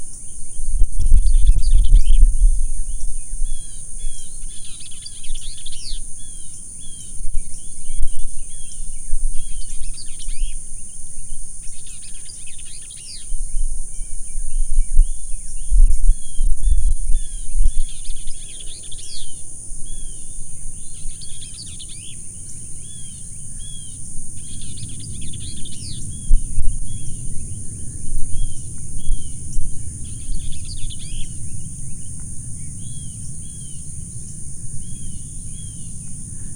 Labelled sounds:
Bell's Vireo (Vireo bellii)
- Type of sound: song
- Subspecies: bellii
- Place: 4 (near Mansfield), Red River Parish, Louisiana, United States
- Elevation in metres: 40
- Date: 2013-08-24 08:04
- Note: Closer. Same as XC216229